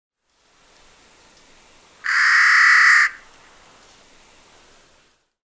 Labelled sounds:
Clark's Nutcracker (Nucifraga columbiana)
- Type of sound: call
- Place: Big Laguna Lake, Cleveland National Forest (near Mount Laguna), San Diego County, California, United States
- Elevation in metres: 1600
- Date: 2018-11-03 09:19